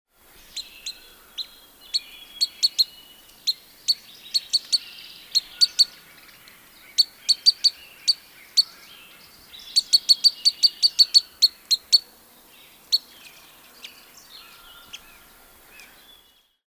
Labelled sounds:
Pygmy Nuthatch (Sitta pygmaea)
- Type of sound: call
- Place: Morris Ranch Rd, Mount Laguna, San Diego County, California, United States
- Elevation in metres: 1800
- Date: 2020-04-29 06:41